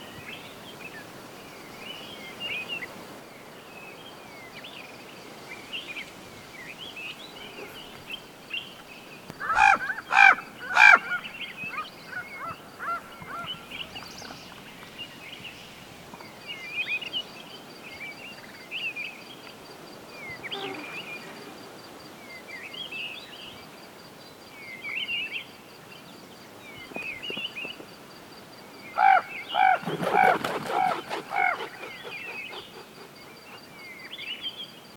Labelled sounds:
White-necked Raven (Corvus albicollis)
- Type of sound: call